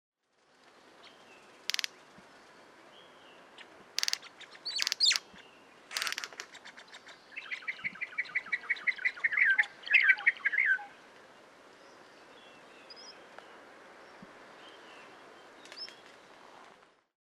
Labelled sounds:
White-crested Helmetshrike (Prionops plumatus)
- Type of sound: call
- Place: South of Yabello, Ethiopia
- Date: 2015-12-15 16:30